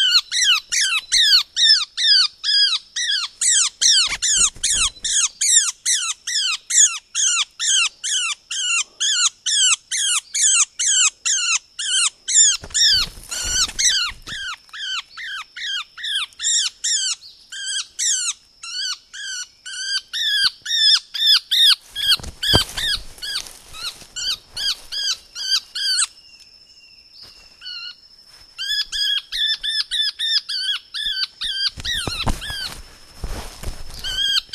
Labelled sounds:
Blue-lored Antbird (Percnostola immaculata)
- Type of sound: call
- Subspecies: concepcion
- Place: Santa Cecilia, Serrania de San Lucas, Colombia
- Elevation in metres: 1550
- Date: 2010-01-09 09:00
- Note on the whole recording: Calls of adult male holotype whilst in the hand. Note song of a female (presumably same individual as in earlier track) in the background after c. 1.05